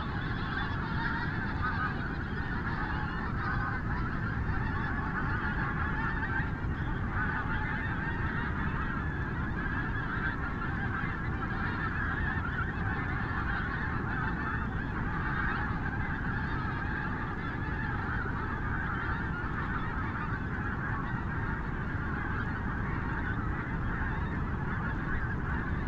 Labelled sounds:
Pink-footed Goose (Anser brachyrhynchus)